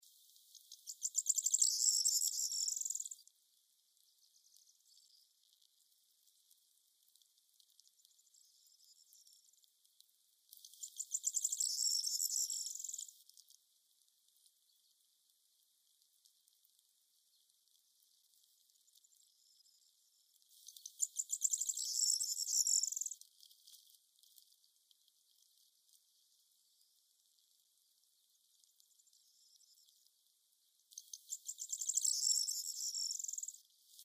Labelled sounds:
Corn Bunting (Emberiza calandra)
- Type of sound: song
- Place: Monroy, Spain
- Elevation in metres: 436
- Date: 2012-04-29 08:00